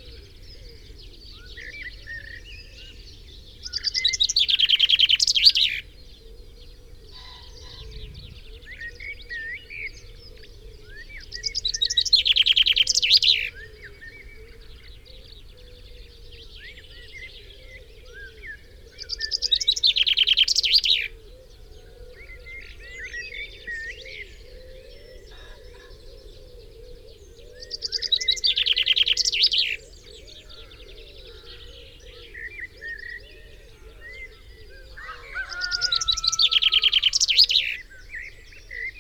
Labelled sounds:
Common Chaffinch (Fringilla coelebs)
- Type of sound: song